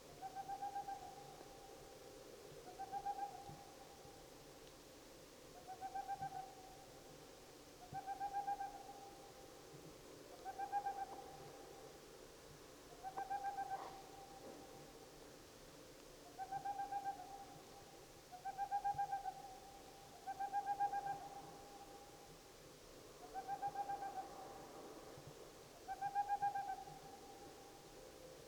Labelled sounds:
Boreal Owl (Aegolius funereus)
- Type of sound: song
- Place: Nanchez, Jura, Bourgogne-Franche-Comté, France
- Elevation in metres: 1000
- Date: 2021-03-24 20:00